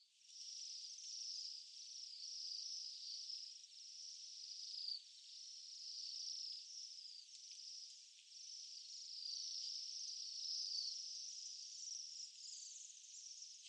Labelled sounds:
Bohemian Waxwing (Bombycilla garrulus)
- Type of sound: song
- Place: Riverside / Leopolds (near Ottawa), Ottawa Division, Ontario, Canada
- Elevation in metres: 90
- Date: 2015-04-04 08:30
- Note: 44 Bohemian Waxwings 40 ft up deciduous tree directly overhead. Got a good look at most and couldn't see any Cedar Waxwings. Filter